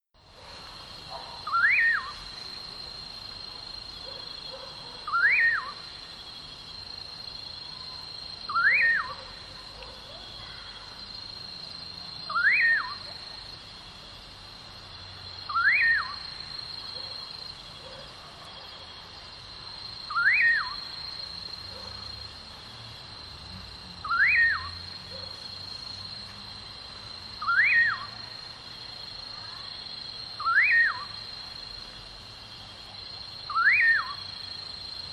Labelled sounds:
Pauraque (Nyctidromus albicollis)
- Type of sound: canto variado
- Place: Fazenda Marafunda, Ubatuba, São Paulo, Brazil
- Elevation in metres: 10
- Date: 2017-08-08 20:45
- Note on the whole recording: Ave ouvida a boa distância , estava em casa e fui seguindo a fonte do som até chegar numa estrada de terra dentro de uma propriedade rural , no bairro Marafunda . Ao chegar próximo do animal , comecei a gravar . Após conseguir uma gravação razoável , tratei de registrar em fotografia . Chamei a ave no playback e ela se aproximou muito bem e iniciou este canto com ligeira variação . Era uma linda noite de lua cheia , e haviam outros da espécie vocalizando de longe . A ave emitiu outros sons diferentes , principalmente após o uso de playback , quando levantava voo e pronunciava alguns assovios curtos crescentes